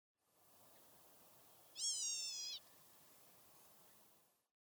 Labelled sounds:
California Gnatcatcher (Polioptila californica)
- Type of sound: call
- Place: west end of Monument Rd, Tijuana River Valley, San Diego Co, California, United States
- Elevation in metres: 10
- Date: 2012-11-22 08:34